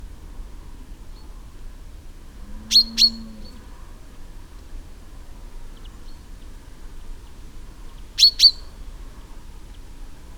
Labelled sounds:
Common Chaffinch (Fringilla coelebs)
- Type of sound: call
- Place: Ryedale District (near West Lutton), North Yorkshire, England, United Kingdom
- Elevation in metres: 90
- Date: 2011-11-06 08:51
- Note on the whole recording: Chaffinch calls ... not filtered ... parabolic ... and cattle